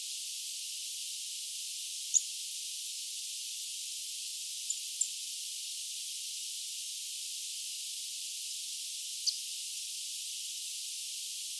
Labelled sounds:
Song Thrush (Turdus philomelos)
- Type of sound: nocturnal flight call
- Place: Heilbronn (near Leingarten), Stuttgart, Baden-Württemberg, Germany
- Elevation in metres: 170
- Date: 2021-10-01 03:36
- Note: From NocMig recording, does someone know the ID? Maybe a Hawfinch? I look forward if someone can help. Best wishes Lukas